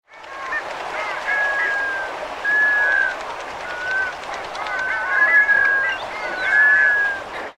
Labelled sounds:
Black Scoter (Melanitta americana)
- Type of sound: call
- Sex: male
- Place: Avalon, Cape May County, New Jersey, United States
- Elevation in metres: 0
- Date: 2014-03-02 08:30